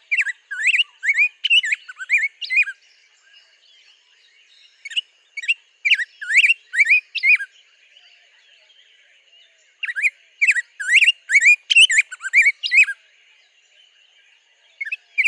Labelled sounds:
Yellow Grosbeak (Pheucticus chrysopeplus)
- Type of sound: song